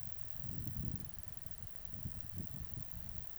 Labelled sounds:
Eurasian meadow katydid (Conocephalus dorsalis)
- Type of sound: calling song
- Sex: male
- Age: adult
- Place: Milsbeek, De Diepen, Netherlands
- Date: 2016-08-20